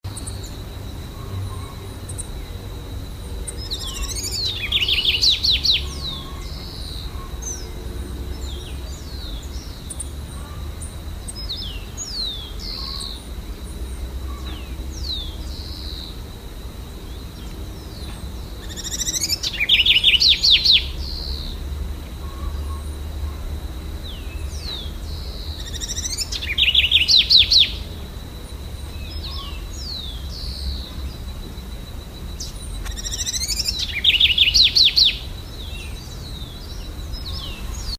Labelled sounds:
House Wren (Troglodytes aedon)
- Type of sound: song
- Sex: male
- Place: The Secret Garden, Villamaría, Caldas, Colombia
- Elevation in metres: 1800
- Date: 2016-10-21 06:30
- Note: About 40' away on a power line. Recording amplified with Audacity